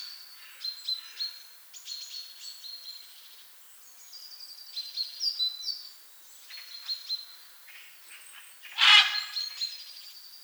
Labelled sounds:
Grey Heron (Ardea cinerea)
- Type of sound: call